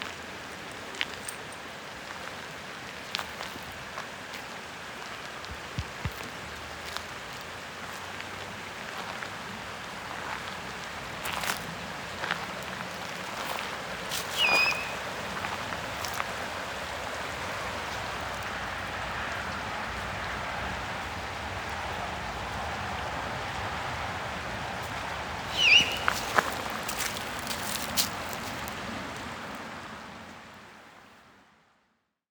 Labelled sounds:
Great Horned Owl (Bubo virginianus)
- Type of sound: begging call